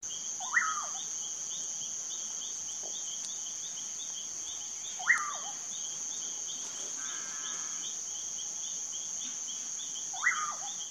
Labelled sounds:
Pauraque (Nyctidromus albicollis)
- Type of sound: song
- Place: Rincón de los Ciervos, Departamento de Artigas, Uruguay
- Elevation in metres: 60
- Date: 2021-08-30 19:30